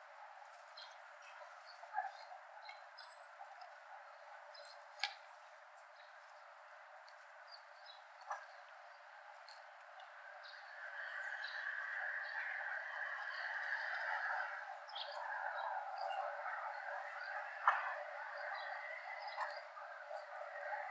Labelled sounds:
Common Blackbird (Turdus merula)